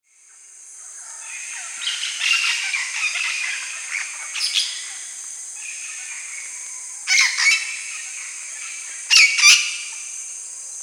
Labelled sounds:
Short-tailed Parrot (Graydidascalus brachyurus)
- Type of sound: call
- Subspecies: brachyurus
- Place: Pointe Béhague, crique Vieille, French Guiana
- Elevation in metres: 1
- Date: 2010-04-12